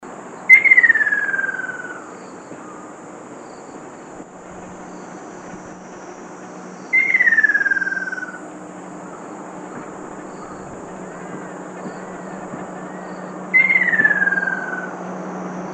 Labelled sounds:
Ruddy Kingfisher (Halcyon coromanda)
- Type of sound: song
- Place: Amami, Kagoshima, Japan
- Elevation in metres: 120
- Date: 2003-07-19 09:20
- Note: Somewhat sound edited for cicada bg noise